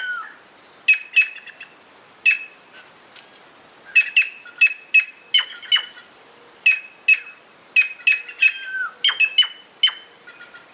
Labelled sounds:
White-naped Jay (Cyanocorax cyanopogon)